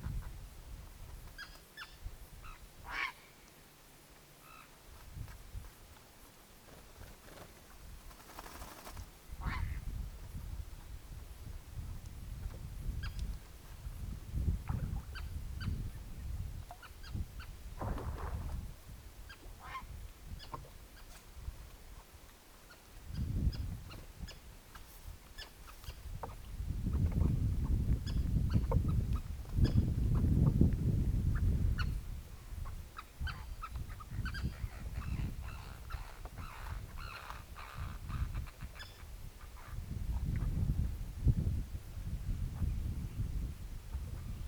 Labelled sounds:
Common Tern (Sterna hirundo)
- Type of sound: call